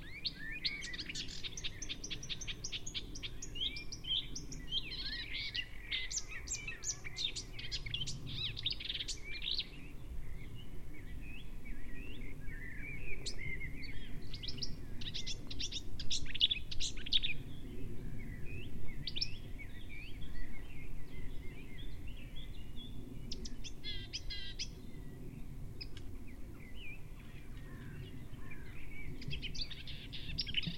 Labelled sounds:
Marsh Warbler (Acrocephalus palustris)
- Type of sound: song